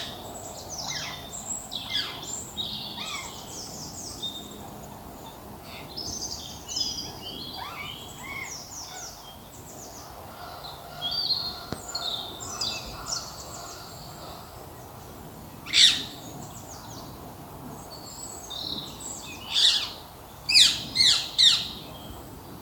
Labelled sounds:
Rose-ringed Parakeet (Psittacula krameri)
- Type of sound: call